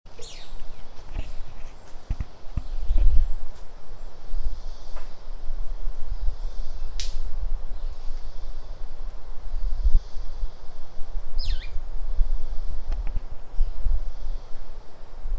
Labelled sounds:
White-collared Manakin (Manacus candei)
- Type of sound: call, song
- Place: The Lodge at Pico Bonito, El Pino, Atlantida, Honduras
- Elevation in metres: 120
- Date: 2014-10-15 08:30